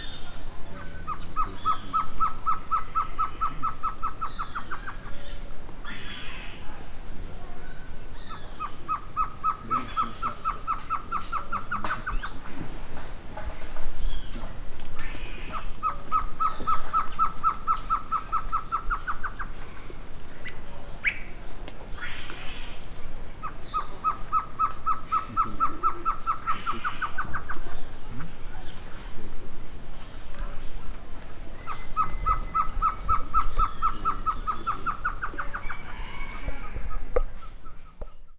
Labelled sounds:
Great Antshrike (Taraba major)
- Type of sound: song